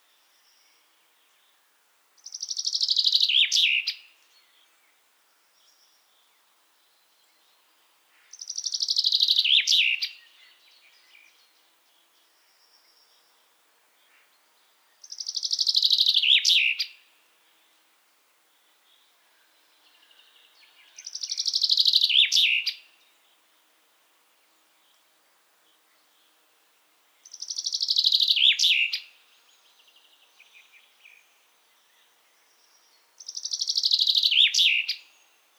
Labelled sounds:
Common Chaffinch (Fringilla coelebs)
- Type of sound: song